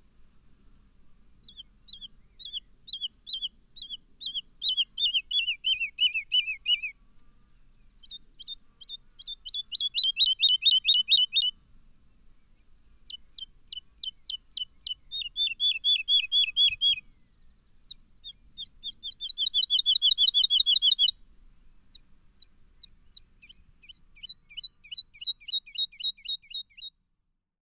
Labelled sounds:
Woodlark (Lullula arborea)
- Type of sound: song